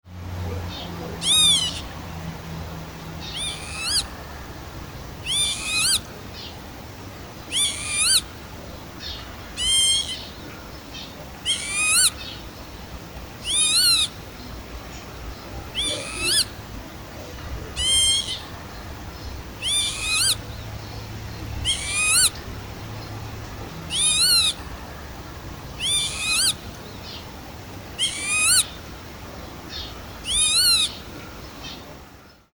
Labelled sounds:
Northern Lapwing (Vanellus vanellus)
- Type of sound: call
- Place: Visoko, Bosnia Herzegovina
- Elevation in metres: 440
- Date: 2018-03-17 13:30